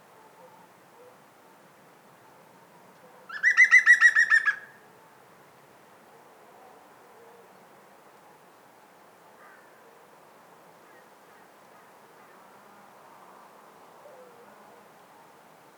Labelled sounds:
European Green Woodpecker (Picus viridis)
- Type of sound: song